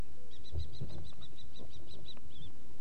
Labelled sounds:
Common Kestrel (Falco tinnunculus)
- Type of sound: flight call
- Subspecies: alexandri
- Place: Cancelo, Santa Cruz, Cape Verde
- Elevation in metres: 10
- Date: 2022-04-11 14:30